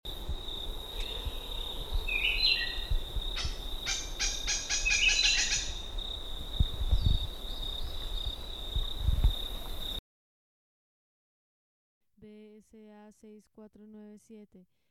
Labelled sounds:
Lineated Foliage-gleaner (Syndactyla subalaris)
- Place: SFF Otún Quimbaya, vereda La Suiza, Colombia
- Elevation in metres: 1950
- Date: 2001-07-04